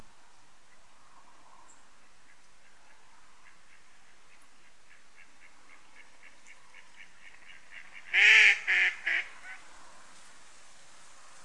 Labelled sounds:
Mallard (Anas platyrhynchos)
- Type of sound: call
- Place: Miszkowice (near Bukówka), Kamienna Góra County, Lower Silesian Voivodeship, Poland
- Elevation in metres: 550
- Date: 2020-10-10 05:50